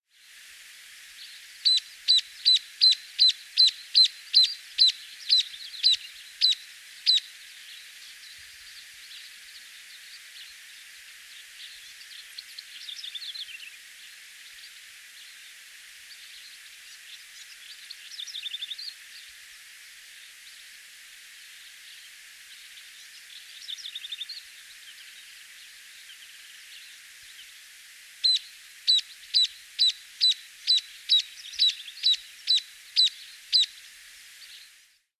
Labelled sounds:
Brown-backed Chat-Tyrant (Ochthoeca fumicolor)
- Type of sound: call
- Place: Bosque Unchog, Huánuco, Peru
- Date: 2008-07-29 06:00
- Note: ID certainty 100%. (Archiv. tape 533 side A track 80 seq. A)